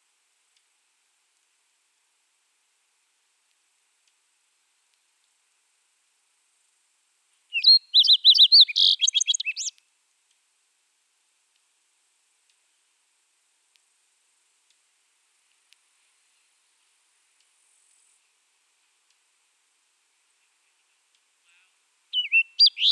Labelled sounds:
Red Fox Sparrow (Passerella iliaca)
- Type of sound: song